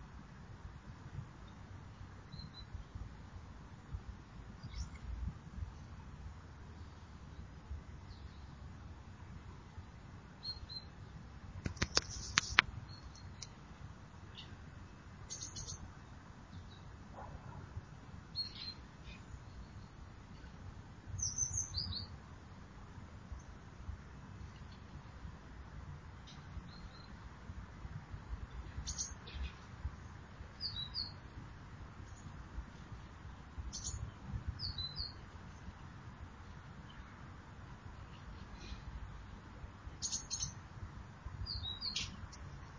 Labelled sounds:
Great Tit (Parus major)